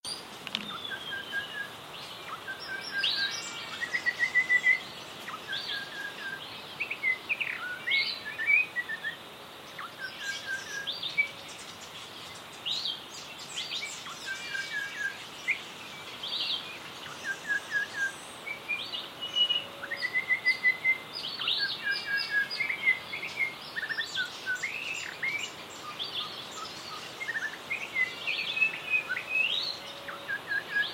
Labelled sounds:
Chorister Robin-Chat (Cossypha dichroa)
- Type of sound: song
- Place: Komga (near Amatola Coastal), Amatole, Eastern Cape, South Africa
- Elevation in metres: 50
- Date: 2015-08-21 08:00
- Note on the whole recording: Bird heard imitating an Orange-breasted Bush-shrike, Bokmakierie and a Red-fronted Tinkerbird in thick coastal bush early in the morning in early spring